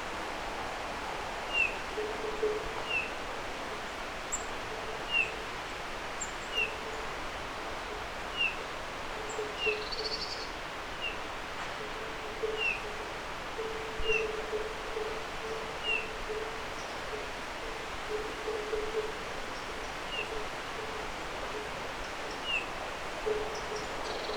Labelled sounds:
Eurasian Bullfinch (Pyrrhula pyrrhula)
- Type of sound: song